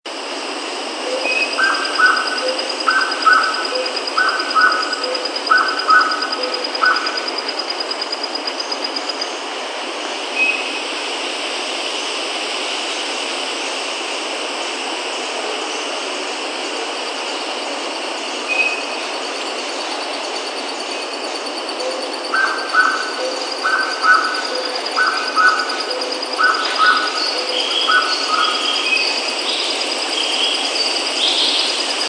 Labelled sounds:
Bare-headed Laughingthrush (Melanocichla calva)
- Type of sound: song
- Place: Botanical Gardens, Mount Kinabalu, Sabah, Borneo, Malaysia
- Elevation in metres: 1600
- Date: 2015-07-03 15:30